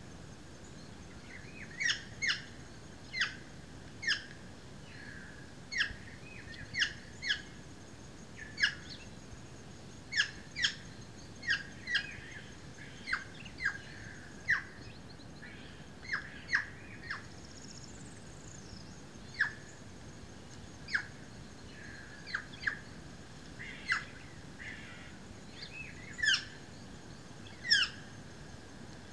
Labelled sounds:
Plush-crested Jay (Cyanocorax chrysops)
- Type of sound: call